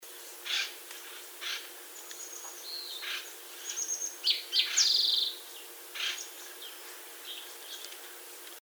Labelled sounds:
Acorn Woodpecker (Melanerpes formicivorus)
- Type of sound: call
- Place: Portal, Cochise County, Arizona, United States
- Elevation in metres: 1500
- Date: 1990-07-03
- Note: Natural foraging calls from a small group in sycamore-oak-juniper habitat near creek